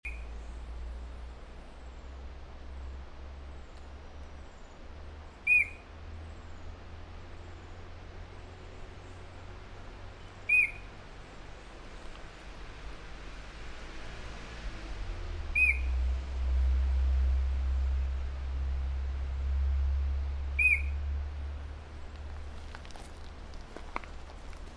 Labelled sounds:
Oxapampa Antpitta (Grallaria centralis)
- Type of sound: call
- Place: Satipo, Satipo, Junín, Peru
- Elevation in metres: 1100
- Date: 2016-08-03 11:30
- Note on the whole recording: Same individual as in XC350362